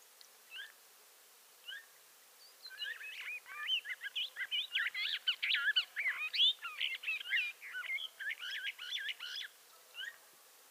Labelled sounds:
Grey Thrasher (Toxostoma cinereum)
- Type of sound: song